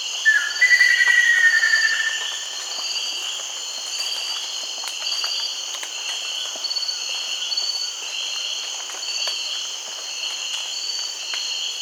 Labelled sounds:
Black-faced Antthrush (Formicarius analis)
- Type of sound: song